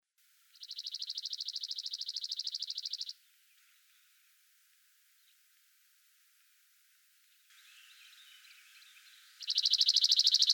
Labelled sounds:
Chipping Sparrow (Spizella passerina)
- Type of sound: song
- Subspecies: arizonae
- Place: Rose Mine Valley, San Bernardino Mountains, San Bernardino, California, United States
- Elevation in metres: 2100
- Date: 1998-05-17